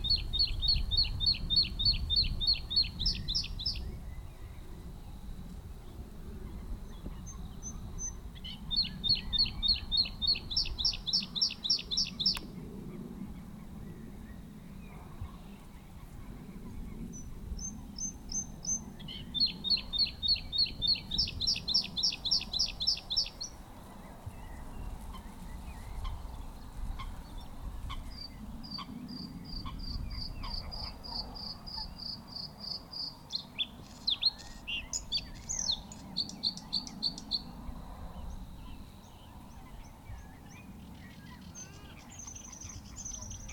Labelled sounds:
Bluethroat (Luscinia svecica)
- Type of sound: song